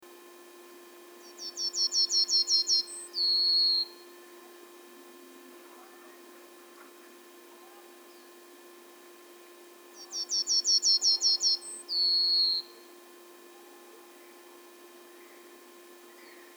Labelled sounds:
Pine Bunting (Emberiza leucocephalos)
- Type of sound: song
- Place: Mongonmorit, Tov, Mongolia
- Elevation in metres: 2000
- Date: 2013-05-09 07:40